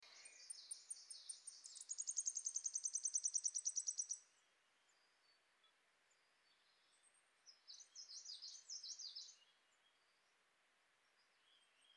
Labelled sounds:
Gansu Leaf Warbler (Phylloscopus kansuensis)
- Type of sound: song
- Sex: male
- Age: adult
- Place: 太子垭, Hubei Province Shen Nongjia NR, China
- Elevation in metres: 2600
- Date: 2023-05-13 11:24